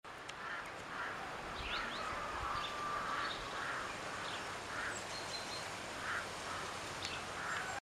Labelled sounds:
Eurasian Blue Tit (Cyanistes caeruleus)
- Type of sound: call
- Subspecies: caeruleus
- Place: Toky, Pidvolochys'kyi district, Ternopil's'ka oblast, Ukraine
- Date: 2017-10-14 10:16